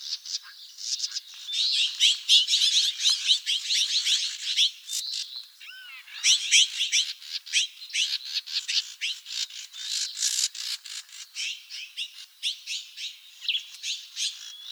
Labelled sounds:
Mexican Jay (Aphelocoma wollweberi)
- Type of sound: call